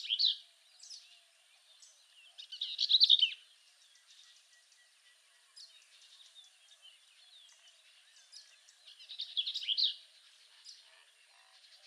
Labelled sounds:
Bell's Vireo (Vireo bellii)
- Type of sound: song